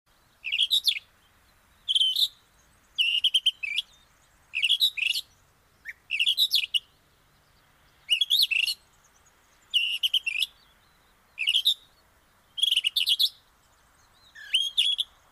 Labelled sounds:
Rufous-tailed Scrub Robin (Cercotrichas galactotes)
- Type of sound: song
- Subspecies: galactotes
- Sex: male
- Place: bollullos par del condado, huelva, andalucía, Spain
- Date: 2016-07-03
- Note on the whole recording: Parte 12 de 20. Sesión de canto 11 de un macho residente posado en un nogal. El hábitat consiste en una zona de olivos y viñas en secano